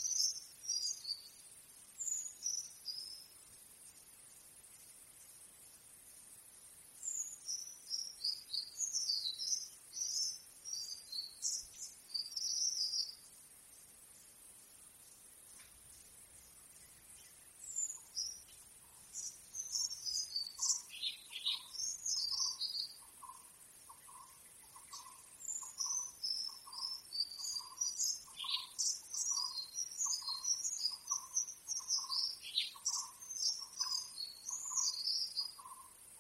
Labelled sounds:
Rufous-browed Flycatcher (Anthipes solitaris)